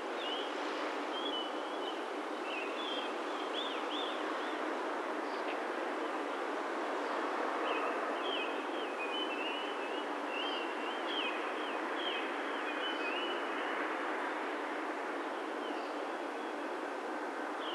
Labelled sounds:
Austral Thrush (Turdus falcklandii)